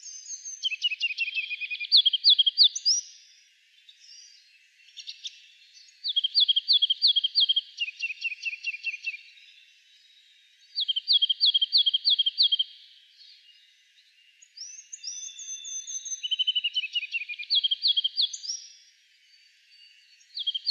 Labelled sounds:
Ruby-crowned Kinglet (Corthylio calendula)
- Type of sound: song